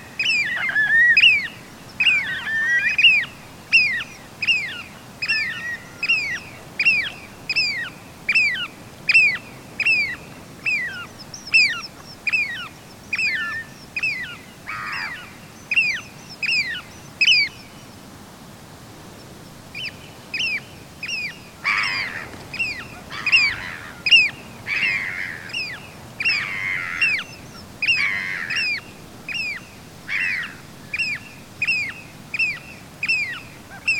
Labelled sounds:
Eurasian Oystercatcher (Haematopus ostralegus)
- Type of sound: call